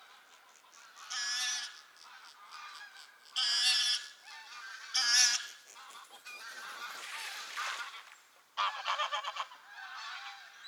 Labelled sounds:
Greylag Goose (Anser anser)
- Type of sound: call